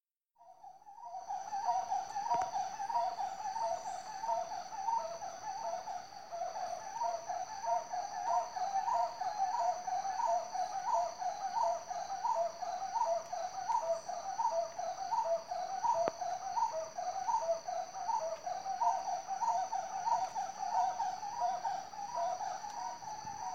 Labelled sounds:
Marbled Wood Quail (Odontophorus gujanensis)
- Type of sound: song
- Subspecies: castigatus
- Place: Puntarenas Province, Costa Rica
- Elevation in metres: 1200
- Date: 2016-01-10 15:30